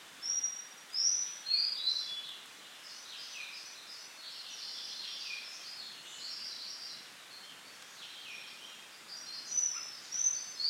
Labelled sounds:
Sulawesi Fantail (Rhipidura teysmanni)